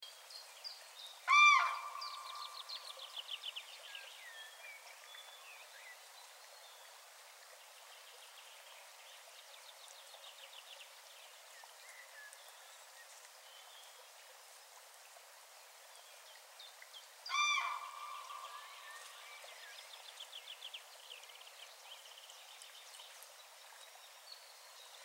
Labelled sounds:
Common Crane (Grus grus)
- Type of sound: call
- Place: Lümanda vald, Saaremaa, Estonia
- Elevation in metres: 0
- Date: 2017-06-16 20:13